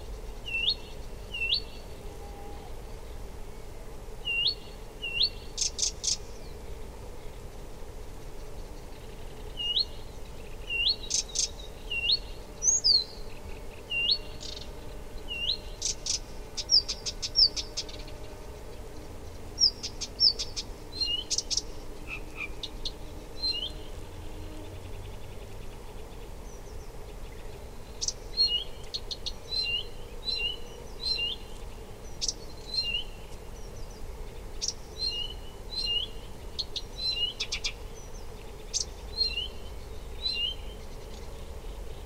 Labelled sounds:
Blyth's Reed Warbler (Acrocephalus dumetorum)